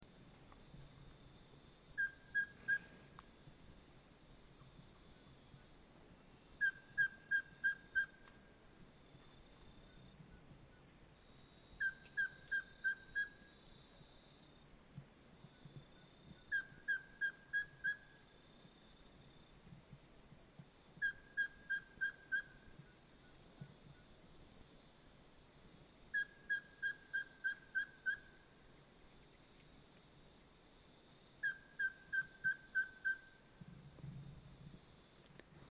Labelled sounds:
Colima Pygmy Owl (Glaucidium palmarum)
- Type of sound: song
- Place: Rancho Tierra Colorada, Mexico
- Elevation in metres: 800
- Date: 2021-09-20 19:00